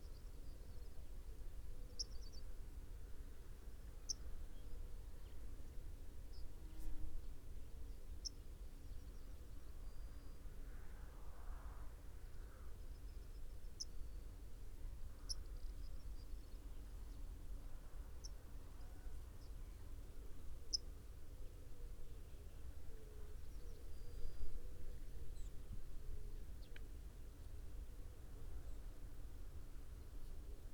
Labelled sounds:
Corn Bunting (Emberiza calandra)
- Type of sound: call